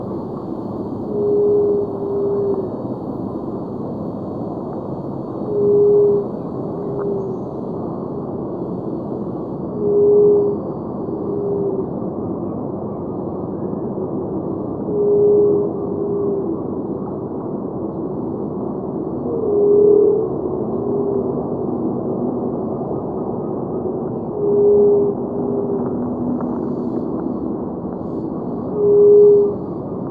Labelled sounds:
Ruddy Quail-Dove (Geotrygon montana)
- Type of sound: song
- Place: Passo de Torres, Santa Catarina, Brazil
- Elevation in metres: 50
- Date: 2012-12-15 11:00